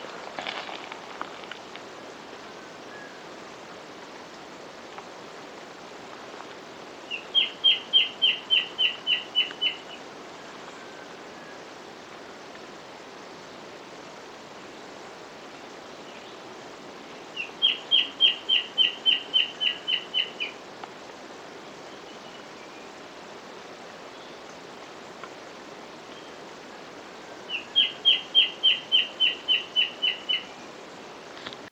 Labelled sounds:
Rufous-breasted Antpitta (Grallaricula leymebambae)